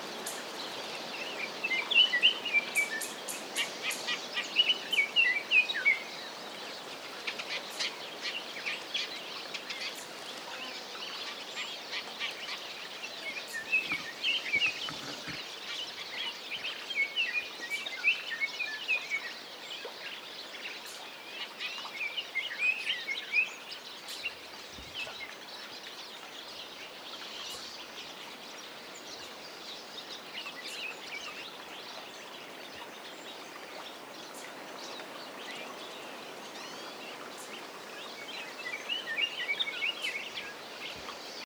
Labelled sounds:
Scott's Oriole (Icterus parisorum)